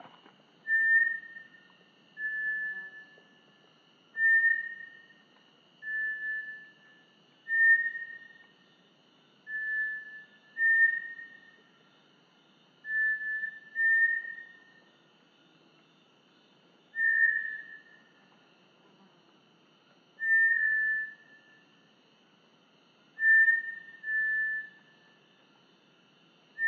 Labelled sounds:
Cinereous Tinamou (Crypturellus cinereus)
- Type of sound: song
- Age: adult
- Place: 10km West of Nueva Esperanza, Federico Roman, Pando Department, Bolivia
- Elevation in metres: 140
- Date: 2021-08-23 18:22